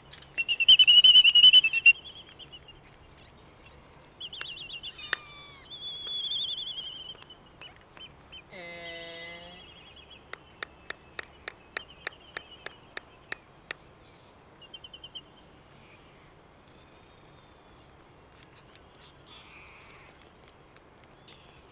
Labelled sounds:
Laysan Albatross (Phoebastria immutabilis)